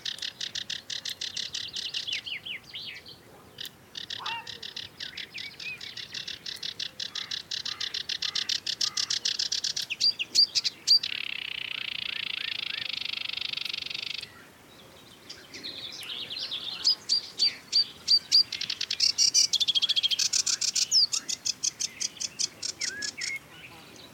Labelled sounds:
Sedge Warbler (Acrocephalus schoenobaenus)
- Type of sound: song